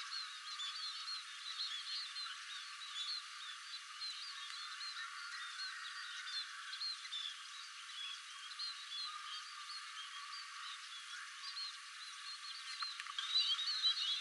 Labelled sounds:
White-headed Munia (Lonchura maja)